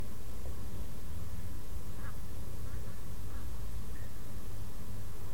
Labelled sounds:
Barnacle Goose (Branta leucopsis)
- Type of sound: flight call, nocturnal flight call
- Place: Bempton, East Riding of Yorkshire, England, United Kingdom
- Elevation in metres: 70
- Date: 2022-10-11 21:53